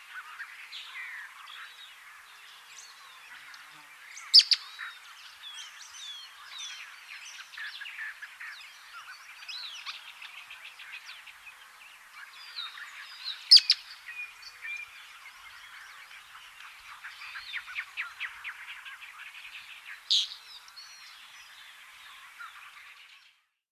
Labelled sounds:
Tumbesian Tyrannulet (Phaeomyias tumbezana)
- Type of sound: call